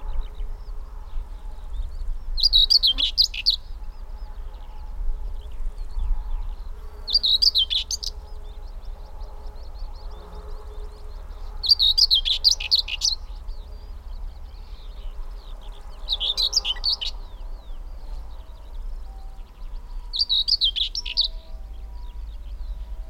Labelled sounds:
Common Whitethroat (Curruca communis)
- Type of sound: song